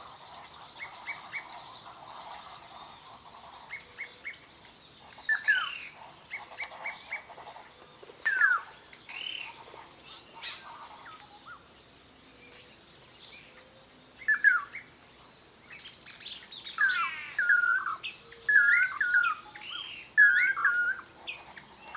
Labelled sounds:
Lance-tailed Manakin (Chiroxiphia lanceolata)